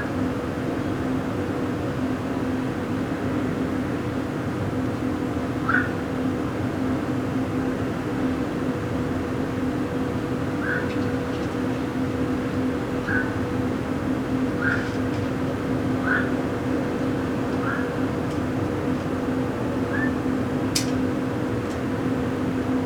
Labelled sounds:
Black-crowned Night Heron (Nycticorax nycticorax)
- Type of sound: nocturnal flight call